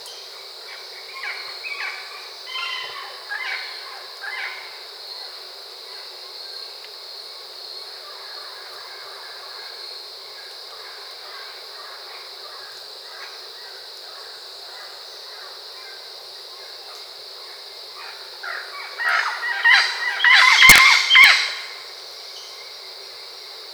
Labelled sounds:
Orange-winged Amazon (Amazona amazonica)
- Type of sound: call